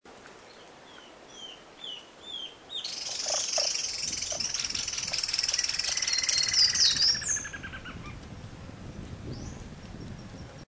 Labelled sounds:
Rufous Gnateater (Conopophaga lineata)
- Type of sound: Wing Sound
- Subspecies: lineata
- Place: Brazil Caetité, state of Bahia, 5 Km south from Brejinho das Ametistas, Brazil
- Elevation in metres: 970
- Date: 2009-10-13 09:51